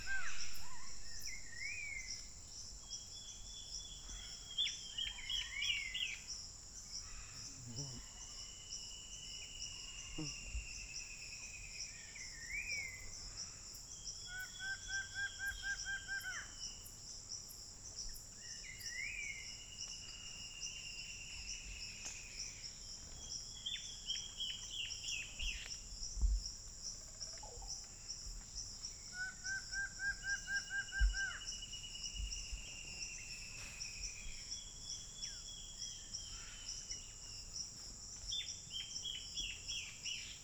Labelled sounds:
Plain-winged Antshrike (Thamnophilus schistaceus)
- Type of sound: song
- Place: Peru
- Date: 2008-11-08
- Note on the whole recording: track T1815